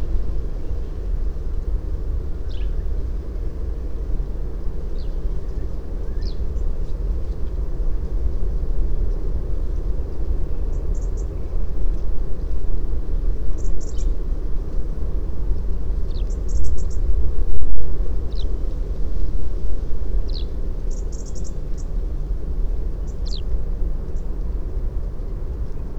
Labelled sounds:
Eurasian Skylark (Alauda arvensis)
- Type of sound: flight call
- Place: Tacumshin Lake (East End), County Wexford, Ireland
- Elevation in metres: 0
- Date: 2022-12-01 07:30